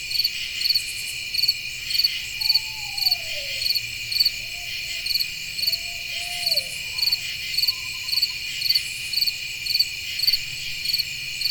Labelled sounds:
Barred Owl (Strix varia)
- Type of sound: call
- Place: mount orab, ohio, United States
- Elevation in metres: 300
- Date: 2019-08-25 23:00